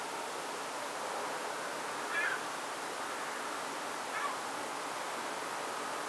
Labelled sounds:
Yellow-legged Gull (Larus michahellis)
- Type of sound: nocturnal flight call
- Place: Santa Maria, Mato Santo Espírito(near Tavira), Tavira, Faro, Portugal
- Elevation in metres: 30
- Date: 2020-02-21 00:43